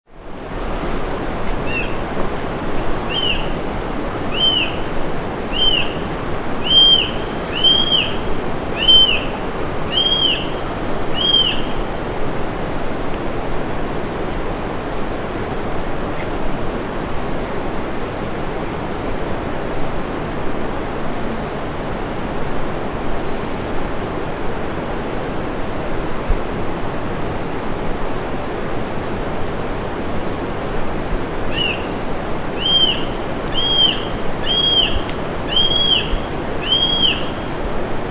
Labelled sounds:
Black-and-chestnut Eagle (Spizaetus isidori)
- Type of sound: call?
- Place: San Pedro, Manu Road, Cusco, Peru
- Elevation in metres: 1400
- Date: 2010-08-14 15:00
- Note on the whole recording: Juvenile, possibly begging for food?